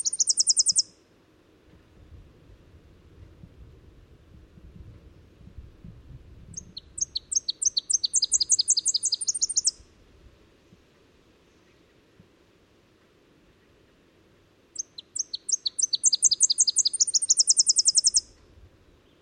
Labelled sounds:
Tennessee Warbler (Leiothlypis peregrina)
- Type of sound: song